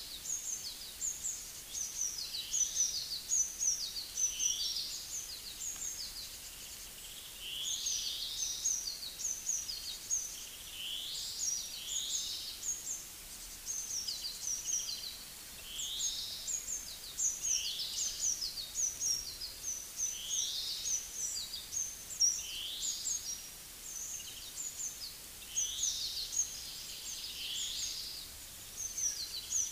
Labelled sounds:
Eurasian Blue Tit (Cyanistes caeruleus)
- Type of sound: song